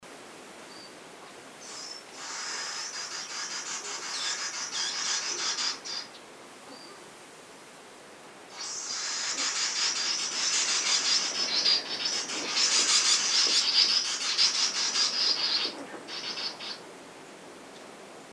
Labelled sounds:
White-throated Swallow (Hirundo albigularis)
- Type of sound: begging call
- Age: nestling
- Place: West Coast National Park, Western Cape, South Africa
- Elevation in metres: 3
- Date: 2019-10-20 15:36
- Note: Two nestlings (nest inside a blind)